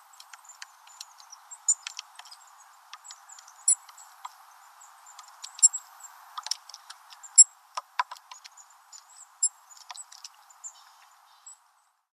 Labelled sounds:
Willow Tit (Poecile montanus)
- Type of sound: call